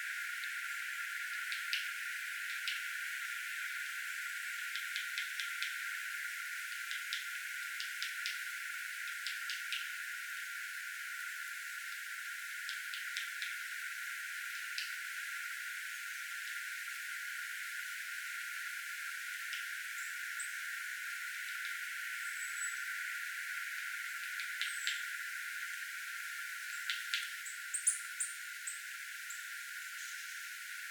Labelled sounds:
Eurasian Nuthatch (Sitta europaea)
- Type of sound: splits wood nut (córylus avellána) on oak crust